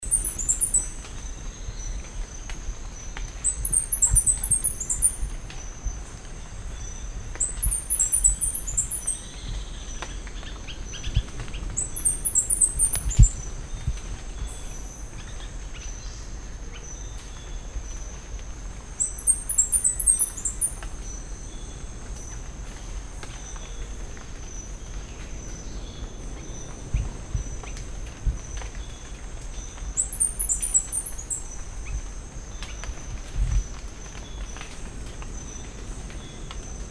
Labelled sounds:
Orange-billed Sparrow (Arremon aurantiirostris)
- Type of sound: song
- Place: Amigos de Osa, Piro, Peninsula de Osa, Puntarenas, Costa Rica
- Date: 2009-06-28